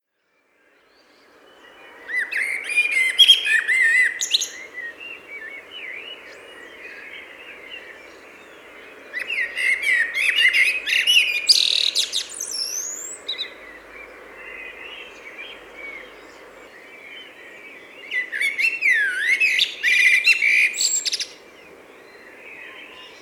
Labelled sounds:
Common Blackbird (Turdus merula)
- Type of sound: song
- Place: Cavallino-Treporti, Venezia, Veneto, Italy
- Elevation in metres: 0
- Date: 2012-04-22 05:00